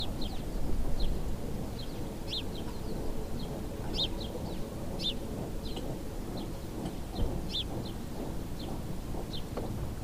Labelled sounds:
House Sparrow (Passer domesticus)
- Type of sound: call
- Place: Tønder, Tønder Municipality, Region of Southern Denmark, Denmark
- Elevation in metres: 0
- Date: 2022-08-05 19:29